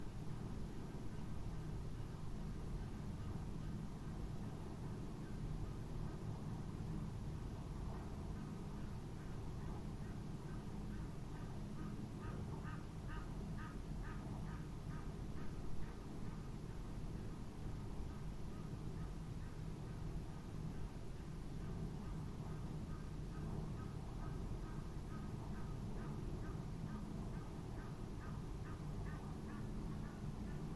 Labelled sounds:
Egyptian Goose (Alopochen aegyptiaca)
- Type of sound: call, nocturnal flight call
- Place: Region Hannover (near Uetze), Niedersachsen, Germany
- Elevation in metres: 60
- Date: 2021-03-27 03:30